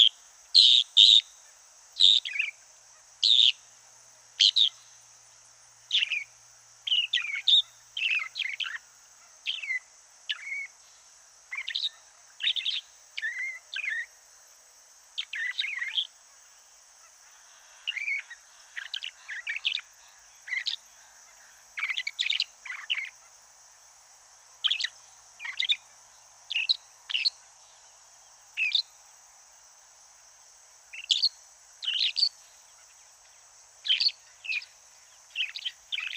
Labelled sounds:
Loggerhead Shrike (Lanius ludovicianus)
- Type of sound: song